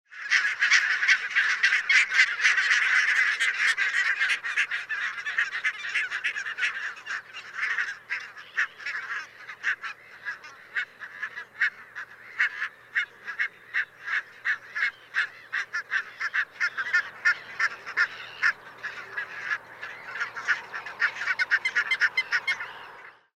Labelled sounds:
Barnacle Goose (Branta leucopsis)
- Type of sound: call
- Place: Beveren, Oost-Vlaanderen, Vlaanderen, Belgium
- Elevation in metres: 0
- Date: 2019-03-20 11:00